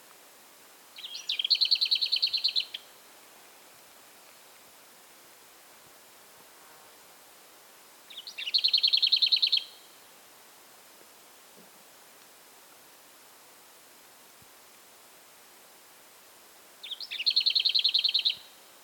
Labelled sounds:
Lesser Whitethroat (Curruca curruca)
- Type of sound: song